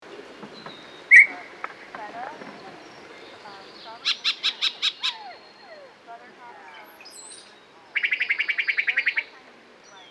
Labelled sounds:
Yellow-breasted Chat (Icteria virens)
- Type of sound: song
- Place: Harney County, Oregon, United States
- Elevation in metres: 1300
- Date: 2014-05-25 14:40
- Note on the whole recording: Same bird as XC179916